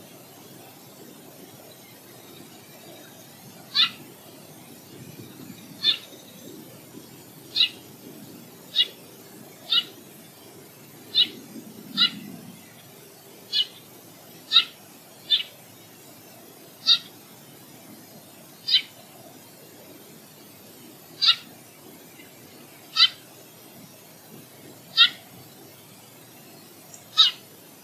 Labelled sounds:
Eurasian Tree Sparrow (Passer montanus)